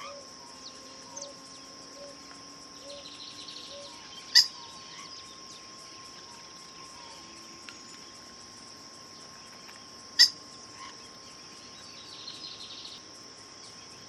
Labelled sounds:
Little Cuckoo (Coccycua minuta)
- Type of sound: song